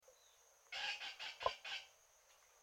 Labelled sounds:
Least Bittern (Ixobrychus exilis)
- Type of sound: song
- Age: adult
- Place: Coatetelco, Miacatlán, Morelos, Mexico
- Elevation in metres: 950
- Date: 2021-12-15 12:30